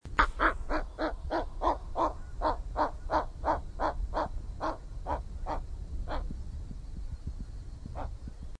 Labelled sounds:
Rufescent Tiger Heron (Tigrisoma lineatum)
- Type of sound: alarm call, call
- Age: juvenile
- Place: Estancia S. Juan Poriahu, Corrientes -27.42, -57.11, Argentina
- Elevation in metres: 70
- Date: 2000-05-28 08:30
- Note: Calls from a scared juvenile that flew away from me